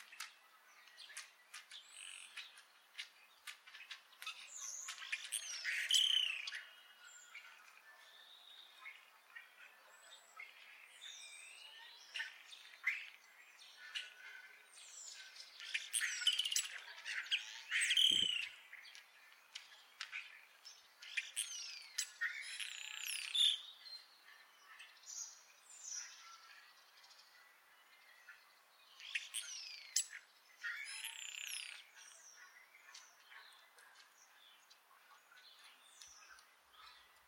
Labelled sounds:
Spotless Starling (Sturnus unicolor)
- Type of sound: song